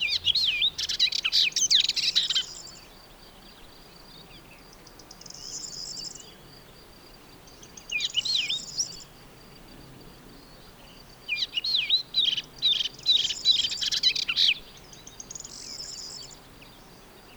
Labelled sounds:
Melodious Warbler (Hippolais polyglotta)
- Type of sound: song